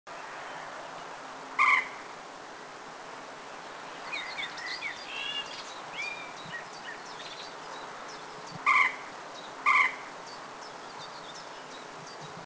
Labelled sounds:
Common Moorhen (Gallinula chloropus)
- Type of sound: call
- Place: Viersel, Antwerp, Flanders, Belgium
- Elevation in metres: 10
- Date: 2010-05-15 08:00